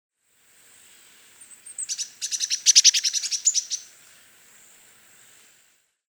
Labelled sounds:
Carolina Chickadee (Poecile carolinensis)
- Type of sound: flight call
- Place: Tosohatchee Wildlife Management Area, Orange County, Florida, United States
- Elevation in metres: 10
- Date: 2014-02-17 11:31
- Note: flying from nearby tree to hole on top of dead pine, pair present